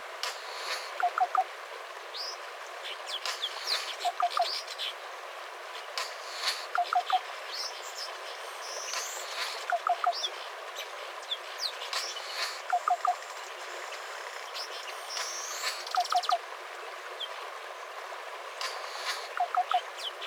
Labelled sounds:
Slate-colored Boubou (Laniarius funebris)
- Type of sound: call, duet
- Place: Mara Ngenche Camp, Mara, Narok County, Kenya
- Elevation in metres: 1500
- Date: 2015-01-03 11:41
- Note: Two birds calling in riverine bush and woodland. Recording extracted from camera video. Noise below 300 kHz removed using Audacity. Some background human and traffic noise